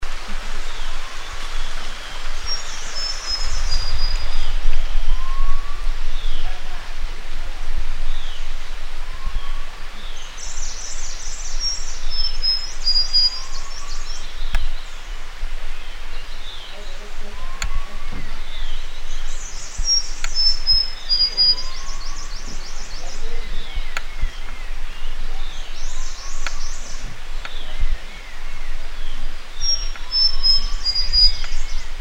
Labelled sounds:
Large-billed Leaf Warbler (Phylloscopus magnirostris)
- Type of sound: song
- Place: Eaglenest Wildlife Sanctuary, Arunachal Pradesh, India
- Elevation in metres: 2700
- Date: 2011-04-22 11:30